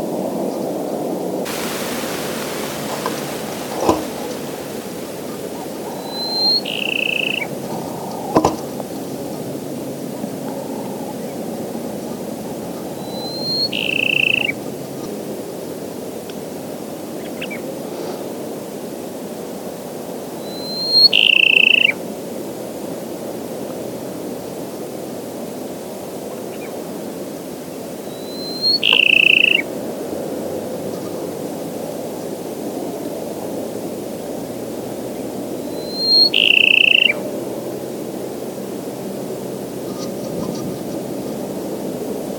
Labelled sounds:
African Rock Pipit (Anthus crenatus)
- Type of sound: song